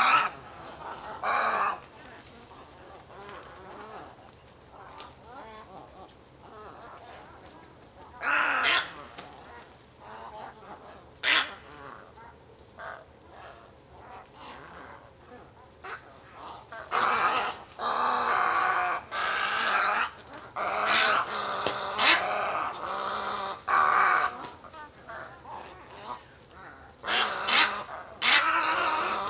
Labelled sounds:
Little Egret (Egretta garzetta)
- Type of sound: call